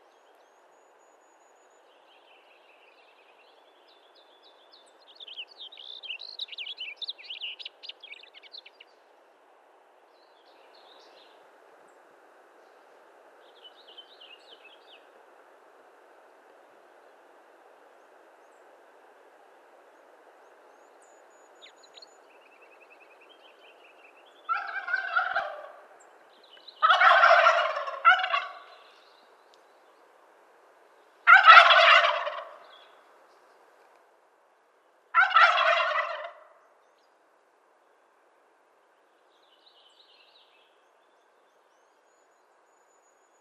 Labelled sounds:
Wild Turkey (Meleagris gallopavo)
- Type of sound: call